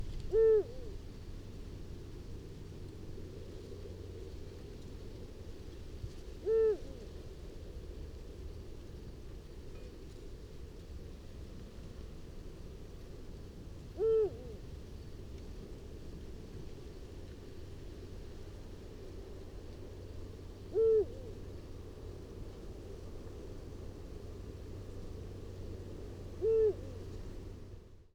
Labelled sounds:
Eurasian Eagle-Owl (Bubo bubo)
- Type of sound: song
- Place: Vega de Toledo (near La Puebla de Montalbán), Toledo, Castile-La Mancha, Spain
- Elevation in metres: 480
- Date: 2022-11-14 19:30